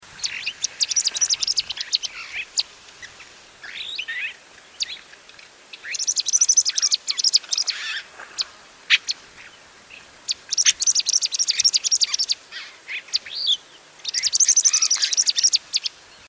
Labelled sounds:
Tiny Cisticola (Cisticola nana)
- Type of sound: song
- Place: Mega-Soda area, Oromia, Ethiopia
- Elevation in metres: 1500
- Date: 2015-12-21